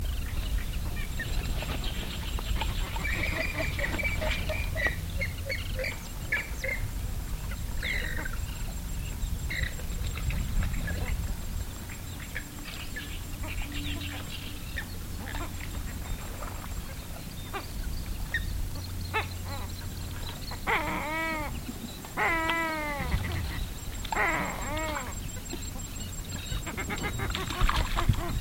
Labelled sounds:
Grey-headed Swamphen (Porphyrio poliocephalus)
- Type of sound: call
- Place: Mangalajodi, Khordha, Odisha, India
- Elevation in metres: 0
- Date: 2013-04-06 10:00
- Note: A medium sized flock in a swamp on a sunny day. No modification except amplification. Higher res version available